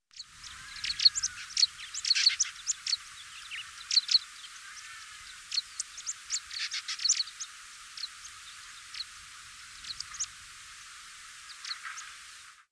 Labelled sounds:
Peruvian Sierra Finch (Phrygilus punensis)
- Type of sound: song
- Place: Junin Lake, Junín, Peru
- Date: 2008-08-01 08:00
- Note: ID certainty 90%. (Archiv. tape 535 side A track 70 seq. A)